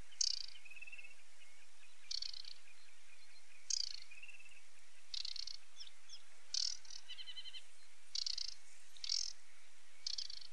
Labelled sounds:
Aquatic Warbler (Acrocephalus paludicola)
- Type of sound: song